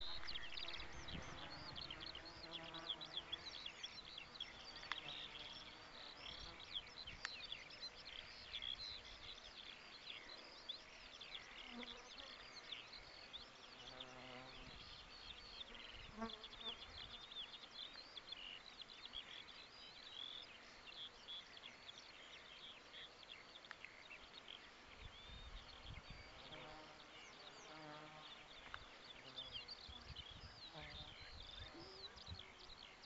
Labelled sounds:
Eurasian Skylark (Alauda arvensis)
- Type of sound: song
- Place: Poretskiy rayon, Chuvashia, Russian Federation
- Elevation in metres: 80
- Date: 2013-06-09 09:00